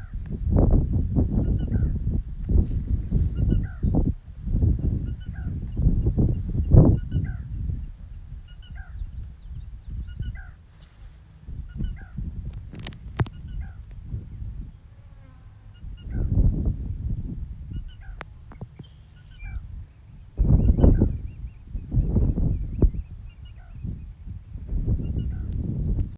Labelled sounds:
Black Rail (Laterallus jamaicensis)
- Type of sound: song